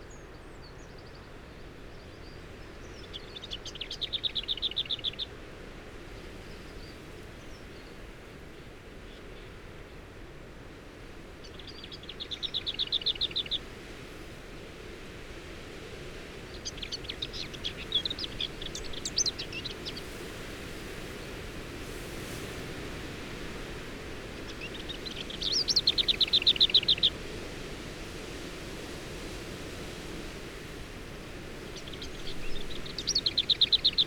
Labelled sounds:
Lesser Whitethroat (Curruca curruca)
- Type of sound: song